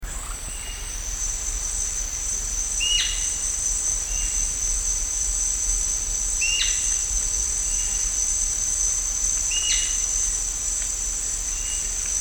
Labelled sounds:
Amazonian Royal Flycatcher (Onychorhynchus coronatus)
- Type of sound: call, song
- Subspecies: castelnaui
- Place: Cristalino Jungle Lodge, MT, Brazil
- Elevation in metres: 240
- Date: 2004-03-29
- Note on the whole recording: Previously published on AVoCet as AV10277. Certainty: 100%. ID determined by: not specifically indicated; recordist normally sees birds recorded and indicates if any question; matches XC cuts. Response to playback. GPS: Google Earth. song is in response to call